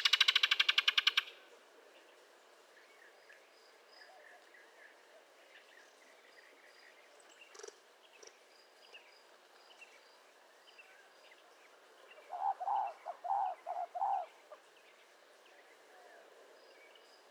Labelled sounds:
Inca Dove (Columbina inca)